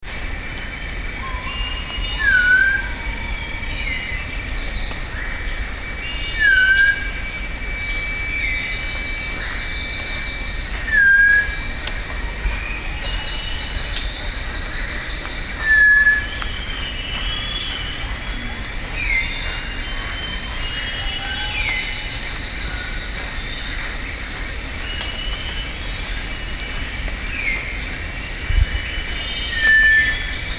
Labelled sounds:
Rufous-tailed Shama (Copsychus pyrropygus)
- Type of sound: song
- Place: Panti Bird Sanctuary, Johor, Malaysia
- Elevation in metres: 50
- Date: 2010-05-16